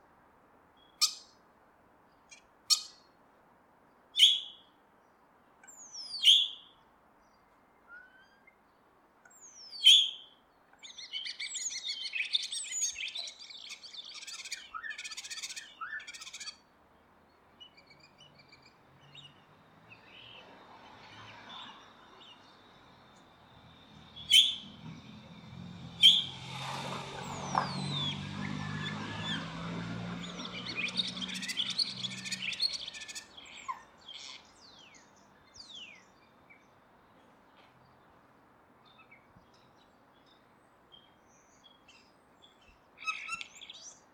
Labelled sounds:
Common Starling (Sturnus vulgaris)
- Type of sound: song